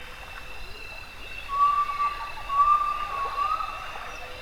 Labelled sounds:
Undulated Tinamou (Crypturellus undulatus)
- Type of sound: song
- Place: Rio Cristalino Jungle Lodge, Mato Grosso, Brazil
- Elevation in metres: 200
- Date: 2005-07-25 05:45
- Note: ID certainty 100%. (Archiv. tape 375 side A track 3 seq. B)